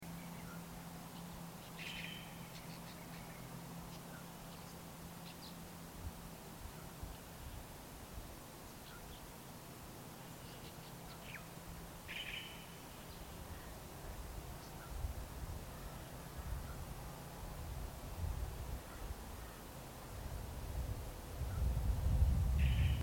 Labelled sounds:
Grey Currawong (Strepera versicolor)
- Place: Peter Murrell Conservation Area, Tas, Australia
- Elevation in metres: 60
- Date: 2022-04-18 12:15
- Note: A bird calling from some distance away in the forest